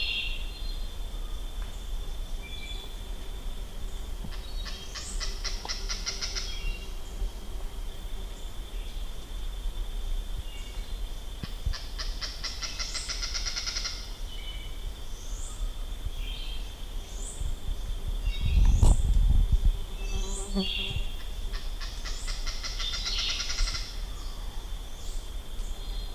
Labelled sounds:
Lineated Foliage-gleaner (Syndactyla subalaris)